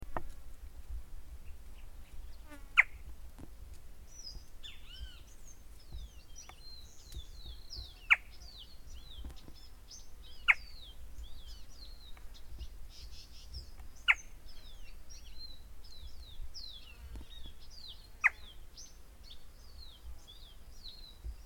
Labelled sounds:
Ash-throated Crake (Mustelirallus albicollis)
- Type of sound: alarm call
- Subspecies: albicollis
- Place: Reserva Natural Rincón de Santa María. Ituzaingó, Corrientes, Argentina
- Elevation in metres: 90
- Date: 2016-11-23 13:00
- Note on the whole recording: Adulto de P. albicollis realizando llamadas de contacto y alarma en torno a sus pichones